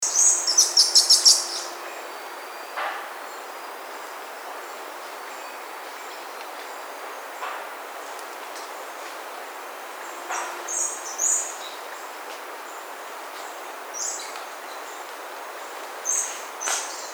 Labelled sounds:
Yellow-billed Lorikeet (Neopsittacus musschenbroekii)
- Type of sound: call
- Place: Arfak Mountain Trek, near Mokwan Village, Irian Jaya Barat, Papua, Indonesia
- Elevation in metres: 1600
- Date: 2013-08-05 16:02
- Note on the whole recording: calls whilst feeding in the canopy, same location as XC163269